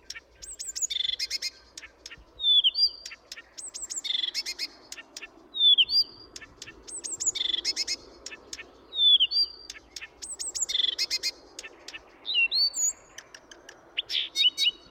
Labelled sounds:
Blyth's Reed Warbler (Acrocephalus dumetorum)
- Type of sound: song